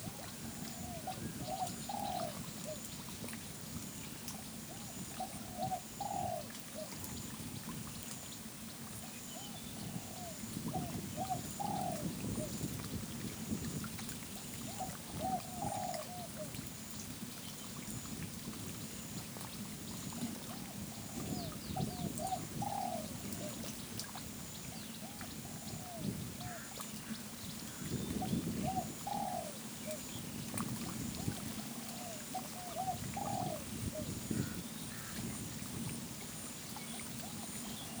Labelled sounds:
Spotted Dove (Spilopelia chinensis)
- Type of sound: song
- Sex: male
- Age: adult
- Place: Song Phi Nong, Kaeng Krachan District, Phetchaburi, Thailand
- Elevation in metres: 110
- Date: 2023-11-24 09:30